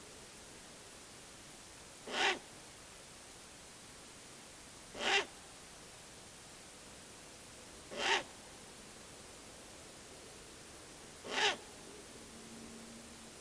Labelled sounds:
Ural Owl (Strix uralensis)